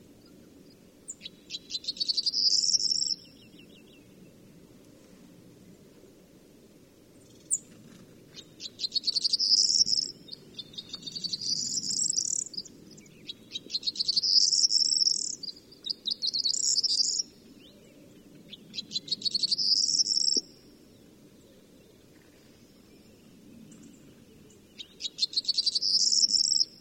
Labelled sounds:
Corn Bunting (Emberiza calandra)